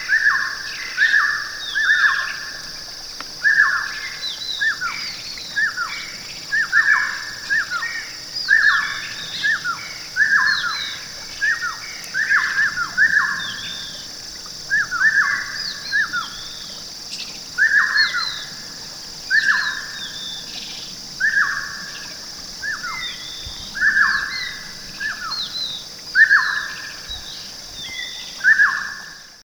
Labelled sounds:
Grey-sided Scimitar Babbler (Erythrogenys swinhoei)